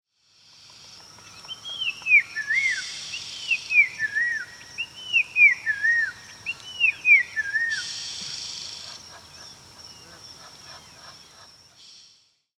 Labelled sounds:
Black-crowned Tchagra (Tchagra senegalus)
- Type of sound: song
- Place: Manyeleti Game Reserve, South Africa
- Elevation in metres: 360
- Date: 2023-08-30 06:30